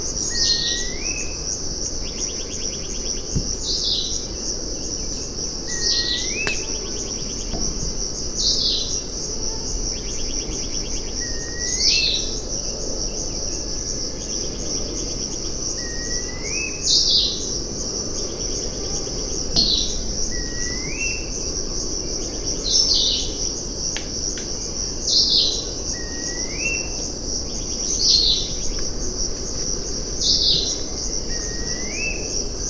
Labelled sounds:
Yucatan Flycatcher (Myiarchus yucatanensis)
- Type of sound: song
- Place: Chemuyil predio el venado Tulum, Quintana Roo, Mexico
- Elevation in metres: 10
- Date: 2018-06-28 10:00